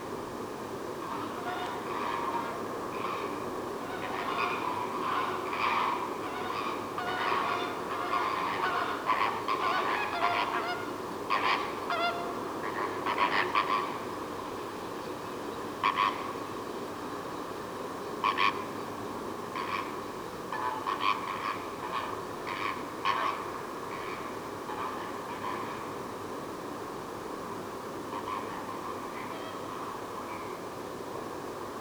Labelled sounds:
Greater Flamingo (Phoenicopterus roseus)
- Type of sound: nocturnal flight call
- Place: Premià de Mar, Spain
- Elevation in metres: 0
- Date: 2023-02-06 05:00